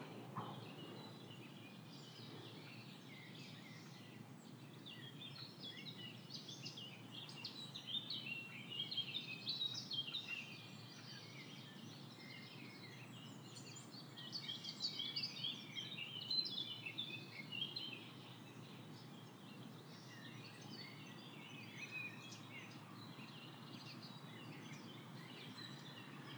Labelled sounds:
Eurasian Blackcap (Sylvia atricapilla)
- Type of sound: alarm call, song
- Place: Bobingen / Schwettinger -in Bayern, Germany
- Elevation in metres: 516
- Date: 2022-06-03 09:00